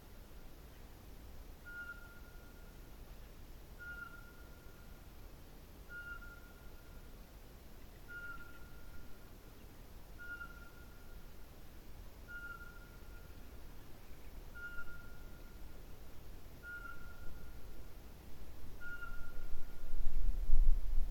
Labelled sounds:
Eurasian Pygmy Owl (Glaucidium passerinum)